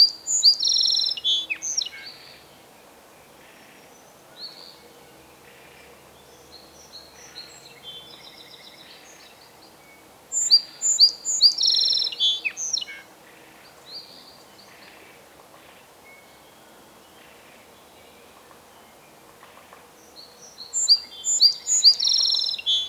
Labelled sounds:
Song Sparrow (Melospiza melodia)
- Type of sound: song